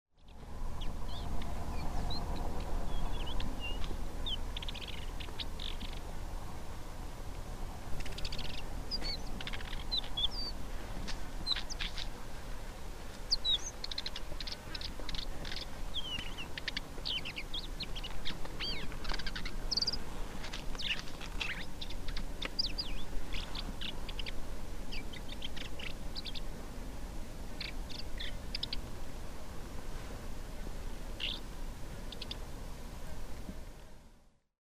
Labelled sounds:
Desert Wheatear (Oenanthe deserti)
- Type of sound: subsong
- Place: Mudayy, Dhofar Governorate, Oman
- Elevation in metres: 550
- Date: 2023-01-24 11:00